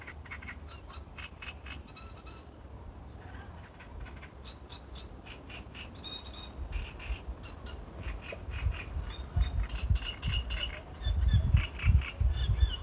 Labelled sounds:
Great Reed Warbler (Acrocephalus arundinaceus)
- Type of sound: song
- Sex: male
- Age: adult
- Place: Rosenheim (near Stephanskirchen), Upper Bavaria, Bavaria, Germany
- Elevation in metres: 440
- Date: 2023-07-15 15:00